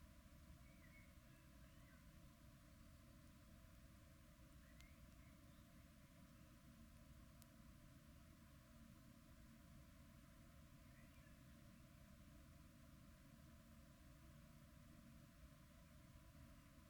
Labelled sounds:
Common Blackbird (Turdus merula)
- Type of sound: dawn song